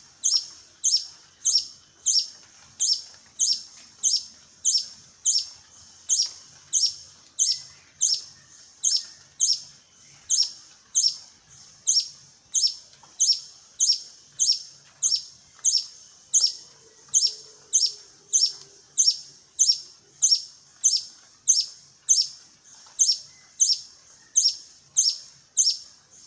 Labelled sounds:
Long-billed Hermit (Phaethornis longirostris)
- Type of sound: song